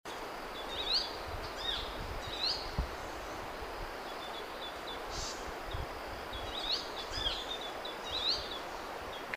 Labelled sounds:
Blue-capped Ifrit (Ifrita kowaldi)
- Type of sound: call
- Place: 'Ambua Lodge', Southern Highlands, Papua New Guinea
- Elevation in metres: 2200
- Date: 2009-08-12 11:00